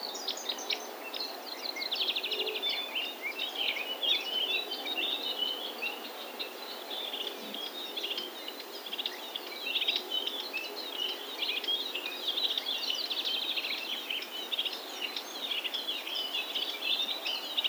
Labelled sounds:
Marsh Warbler (Acrocephalus palustris)
- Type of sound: alarm call, call, flight call, song
- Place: Studenec, Třebíč, Kraj Vysočina, Czech Republic
- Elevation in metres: 440
- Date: 2021-06-07 09:10
- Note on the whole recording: The recording was amplified and slightly denoised and frequencies below 250 Hz were filtered out to further lower the windnoise